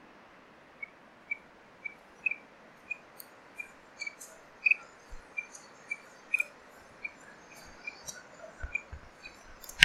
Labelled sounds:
Kentish Plover (Charadrius alexandrinus)
- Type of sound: alarm call
- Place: Ribes Roges, VNG, Catalunya, Spain
- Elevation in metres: 0
- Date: 2020-05-06 22:33